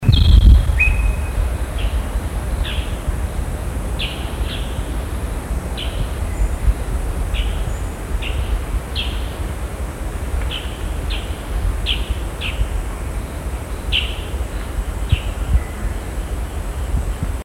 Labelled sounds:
Long-tailed Triller (Lalage leucopyga)
- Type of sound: call
- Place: Tawaitara 3 km E Kirakira, Makira, Solomon Islands
- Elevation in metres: 20
- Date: 2006-11-23 17:19
- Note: Tape ref. A 335-340